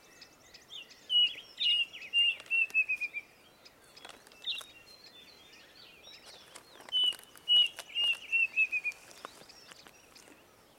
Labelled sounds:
Plaintive Cuckoo (Cacomantis merulinus)
- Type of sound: call, song
- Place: Tsundang village, Kiphire, Nagaland, India
- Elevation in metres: 2500
- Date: 2015-04-10 06:00